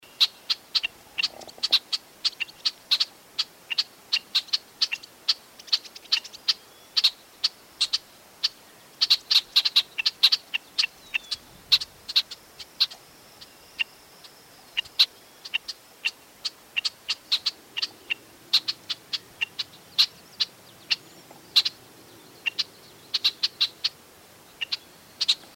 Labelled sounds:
Red-winged Blackbird (Agelaius phoeniceus)
- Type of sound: alarm call
- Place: Indian Springs Metropark, Oakland County, Michigan, United States
- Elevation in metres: 300
- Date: 2016-06-03 09:00
- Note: Same birds as XC392873. The clonk call as in 0:13.6 done by male. Editing: Some amplification. Equipment: Olympus WS-822 digital recorder with Audio-technica ATR 6550 shotgun